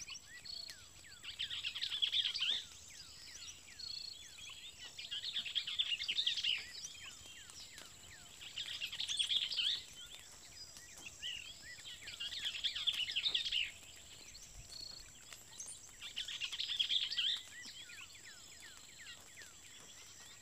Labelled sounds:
Bell's Vireo (Vireo bellii)
- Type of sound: song